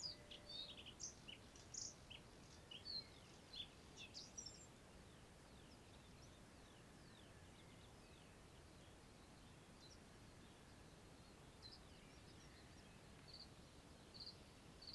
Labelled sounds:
Bluethroat (Luscinia svecica)
- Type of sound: song